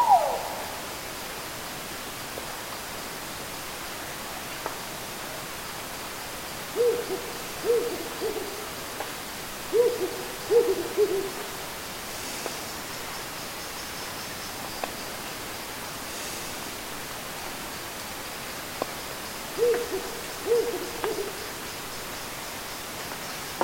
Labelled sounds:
African Wood Owl (Strix woodfordii)
- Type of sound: call